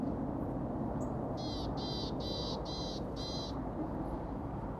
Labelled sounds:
Willow Tit (Poecile montanus)
- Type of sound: call
- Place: Mykolaiv, Mykolaivs'kyi district, Lviv Oblast, Ukraine
- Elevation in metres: 280
- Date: 2023-08-02 20:00